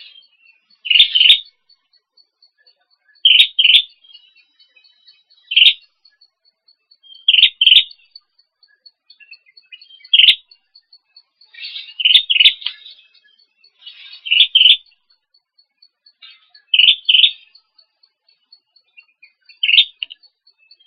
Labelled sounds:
Dark-necked Tailorbird (Orthotomus atrogularis)
- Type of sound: call